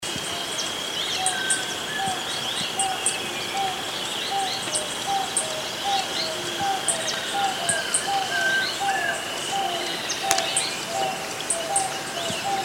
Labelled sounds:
Toucan Barbet (Semnornis ramphastinus)
- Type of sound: duet
- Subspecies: ramphastinus
- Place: Pichincha: Tandayapa ridge 3 km SSW Tandayapa, Ecuador
- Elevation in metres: 2250
- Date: 2002-03-26 6:05